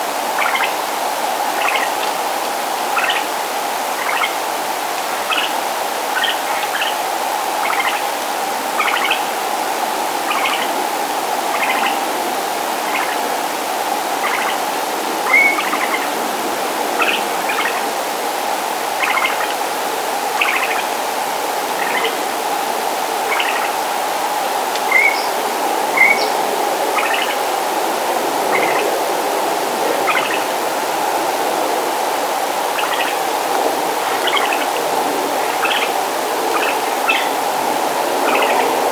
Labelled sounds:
Great Grey Shrike (Lanius excubitor)
- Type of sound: song
- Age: adult
- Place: Borskiy Rayon, Nizhegorodskaya oblast', Russian Federation
- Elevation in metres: 60
- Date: 2020-04-11 15:40
- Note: in the swamp